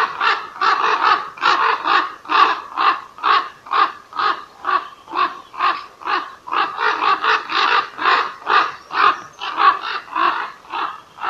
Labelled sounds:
Northern Raven (Corvus corax)
- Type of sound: call